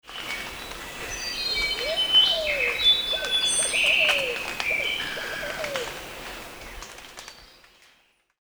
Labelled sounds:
Red-billed Pigeon (Patagioenas flavirostris)
- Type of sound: song
- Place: Cusuco National Park, Honduras
- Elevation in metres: 1594
- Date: 2012-07-06 06:58